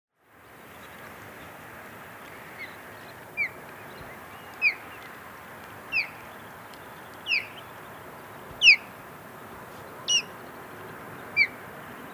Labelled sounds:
Western Osprey (Pandion haliaetus)
- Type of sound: call
- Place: Tijuana Slough NWR, trail from south end of 5th street, Imperial Beach, California, United States
- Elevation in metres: 0
- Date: 2017-01-07 08:15
- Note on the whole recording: perched over marsh